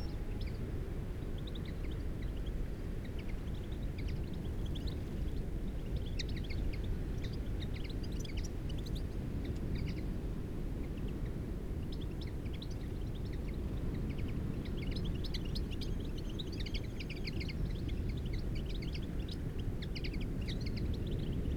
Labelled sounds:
European Goldfinch (Carduelis carduelis)